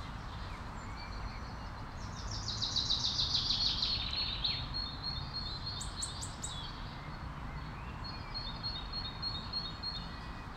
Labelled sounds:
Wood Warbler (Phylloscopus sibilatrix)